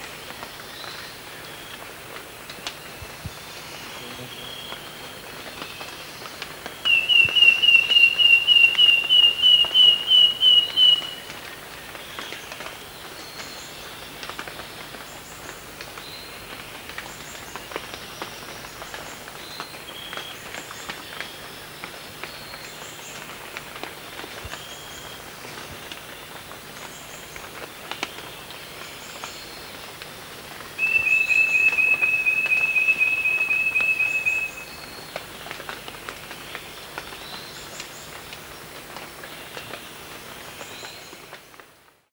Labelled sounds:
Wing-banded Wren (Microcerculus bambla)
- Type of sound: song